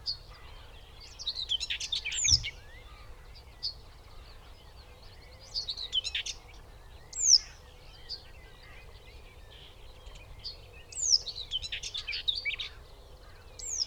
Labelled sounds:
Western Yellow Wagtail (Motacilla flava)